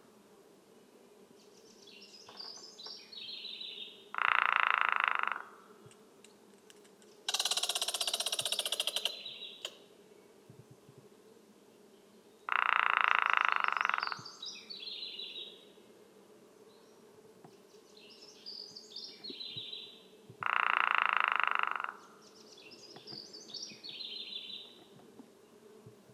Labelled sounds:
Hairy Woodpecker (Leuconotopicus villosus)
- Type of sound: drumming